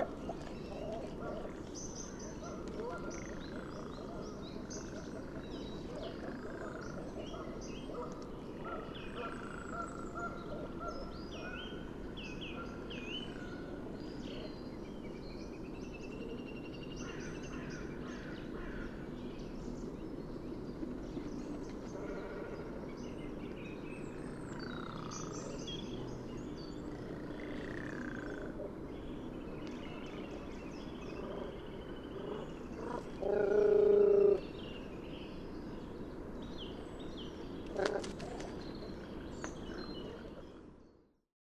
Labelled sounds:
Great Cormorant (Phalacrocorax carbo)
- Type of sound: call